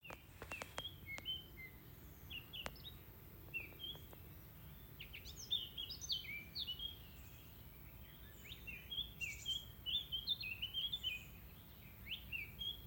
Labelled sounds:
Eurasian Blackcap (Sylvia atricapilla)
- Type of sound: aberrant, song
- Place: Neu-Ulm, Swabia, Bavaria, Germany
- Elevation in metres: 480
- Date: 2022-07-13 09:40
- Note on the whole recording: Please note: Time stamp on recording is that of conversion to mp3